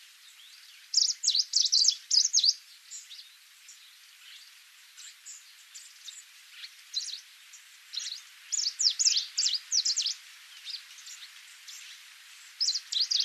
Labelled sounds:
Green Warbler (Phylloscopus nitidus)
- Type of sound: song
- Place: Khar Turan National Park (near Biyārjomand), Shahrud, Semnan, Iran
- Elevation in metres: 1100
- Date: 2019-04-27 08:00